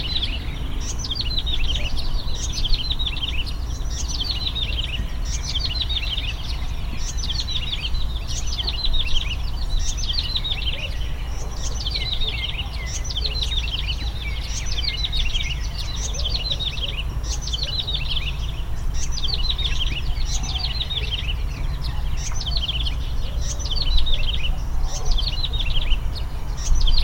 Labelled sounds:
Yellow-bellied Prinia (Prinia flaviventris)
- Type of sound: song
- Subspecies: sonitans
- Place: Jiji Township, Nantou County, Taiwan Province, Taiwan
- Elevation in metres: 240
- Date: 2016-03-18 08:00
- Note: Olympus LS14